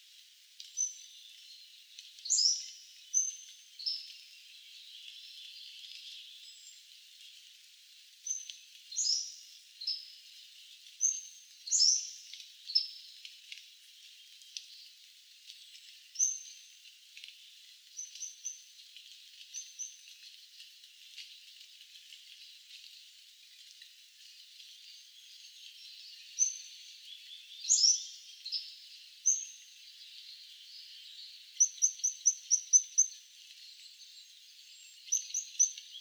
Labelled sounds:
Pacific-slope Flycatcher (Empidonax difficilis)